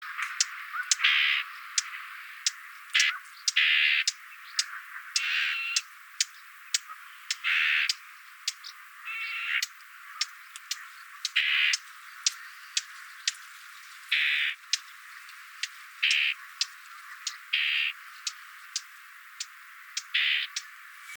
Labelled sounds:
Common Whitethroat (Curruca communis)
- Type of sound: alarm call
- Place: Mława (near Mlawa), Mława County, Masovian Voivodeship, Poland
- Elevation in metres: 140
- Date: 2013-07-24 12:00
- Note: Habitat: farmland - hedge shrubs